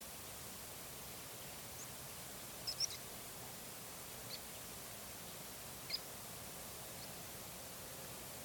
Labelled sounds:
Meadow Pipit (Anthus pratensis)
- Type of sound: flight call
- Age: adult
- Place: Alto Guadalquivir (near Villafranca de Córdoba), Córdoba, Andalucía, Spain
- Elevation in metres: 170
- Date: 2022-09-20
- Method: in the hand
- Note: algún ejemplar llegado demasiado temprano en su migración invernal, posiblemente por un fracaso reproductivo. Hábitat consistente en pastizal ganadero con acebuches y alguna encina